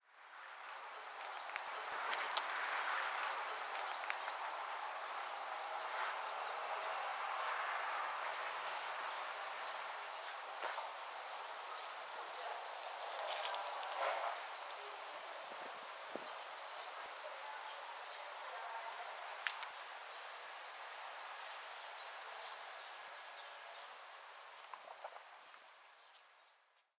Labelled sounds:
Yellow-browed Warbler (Phylloscopus inornatus)
- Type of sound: call
- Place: Linosa, Sicilia, Italy
- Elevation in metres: 40
- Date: 2014-10-30 14:30